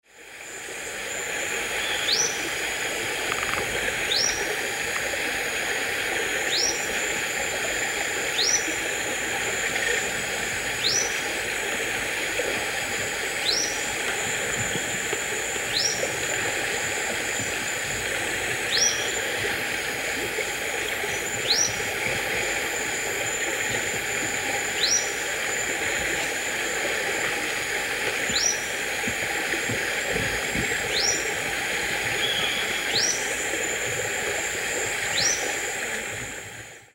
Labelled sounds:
Blue-crowned Manakin (Lepidothrix coronata)
- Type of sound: call
- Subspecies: coronata
- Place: Napo: Campococha area, Ecuador
- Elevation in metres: 640
- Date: 1995-09-28 10:00